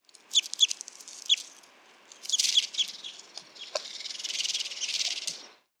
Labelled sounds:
Parrot Crossbill (Loxia pytyopsittacus)
- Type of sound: call
- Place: Kåddis, Umeå, Västerbottens län, Sweden
- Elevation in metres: 60
- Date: 2021-08-19 13:00
- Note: Call type N22 (?)